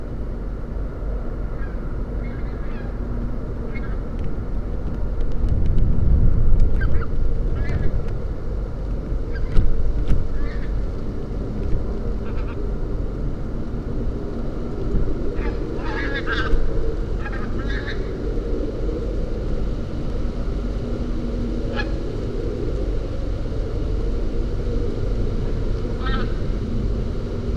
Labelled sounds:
Pink-footed Goose (Anser brachyrhynchus)
- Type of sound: nocturnal flight call
- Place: Bremerhaven, Bremen, Germany
- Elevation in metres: 10
- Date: 2023-10-26 02:30
- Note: Similar to XC609174. Birdnet gives a 100% identification rate for Pink-footed and only 29% for Greater white-fronted Goose